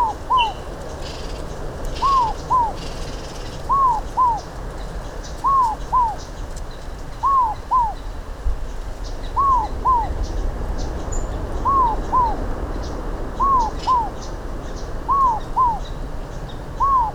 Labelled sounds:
Inca Dove (Columbina inca)